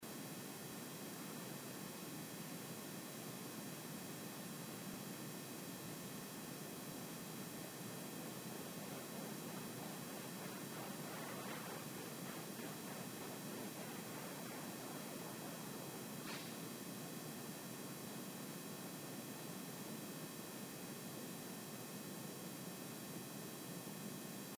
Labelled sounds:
Blyth's Hornbill (Rhyticeros plicatus)
- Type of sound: flight call
- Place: Bacan, nr Mount Sibela Peak, North Maluku, Indonesia
- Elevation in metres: 1530
- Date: 2014-09-12 16:09